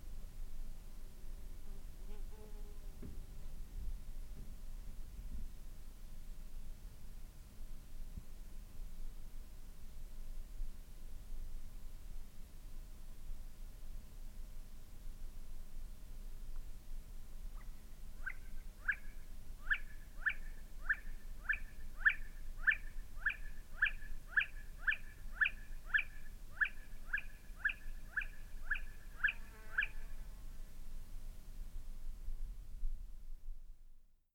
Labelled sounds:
Sand Partridge (Ammoperdix heyi)
- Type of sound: song